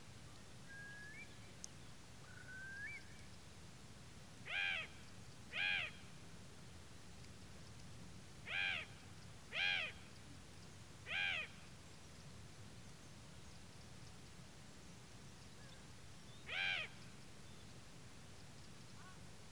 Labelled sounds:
Northern Raven (Corvus corax)
- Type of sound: call